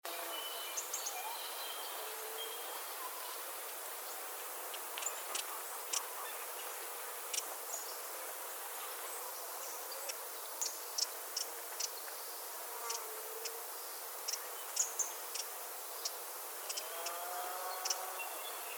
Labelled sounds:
Red-headed Tanager (Piranga erythrocephala)
- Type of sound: call
- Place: Ampitheatre near Laguna La Maria, Colima, Mexico
- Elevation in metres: 1450
- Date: 2002-02-20 11:00
- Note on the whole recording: Natural calls from semi-humid tropical woodland edge. Perched between 7-15 m